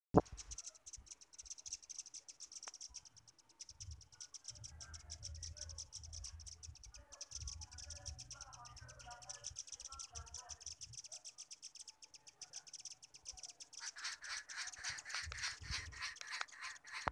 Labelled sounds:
Singing Cisticola (Cisticola cantans)
- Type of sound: call
- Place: Rongai, Rombo, Kilimanjaro Region, Tanzania
- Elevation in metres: 2000
- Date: 2018-02-11 08:41
- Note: same individuals in xc402460